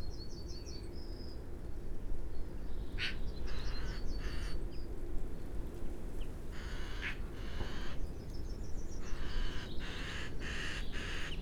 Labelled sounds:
Eurasian Magpie (Pica pica)